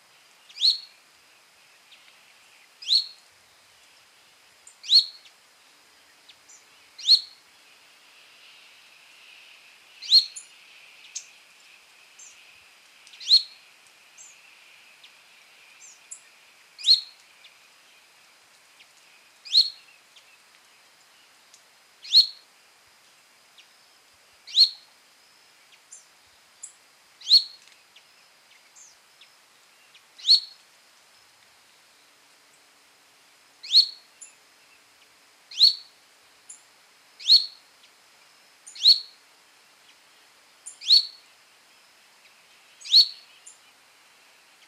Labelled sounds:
Yellow-olive Flatbill (Tolmomyias sulphurescens)
- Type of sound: call